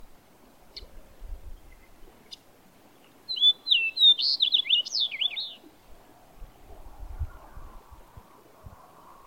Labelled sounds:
Red Fox Sparrow (Passerella iliaca)
- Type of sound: song
- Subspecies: zaboria
- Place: Salmon Lake, Nome Census Area, Alaska, United States
- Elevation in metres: 140
- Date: 2017-06-03 16:30